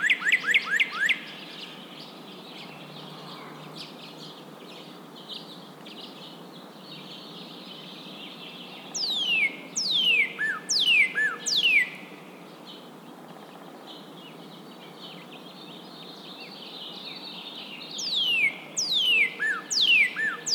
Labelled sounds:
Northern Cardinal (Cardinalis cardinalis)
- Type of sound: song